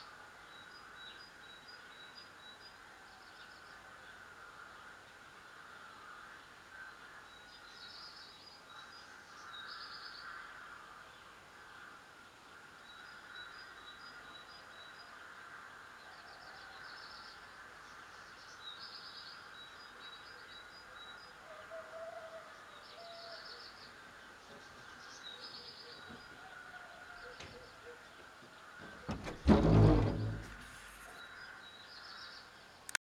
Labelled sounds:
Great Tit (Parus major)
- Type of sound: song